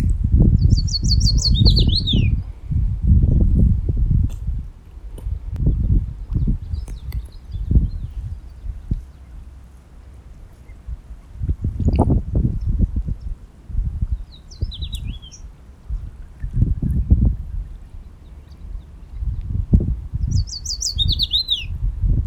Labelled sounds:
Mangrove Warbler (Setophaga petechia)
- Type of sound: song
- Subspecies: rhizophorae
- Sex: male
- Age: adult
- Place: Estero Soldado, San Carlos, Guaymas Municipality, Sonora, Mexico
- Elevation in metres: 0
- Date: 2022-08-14 13:00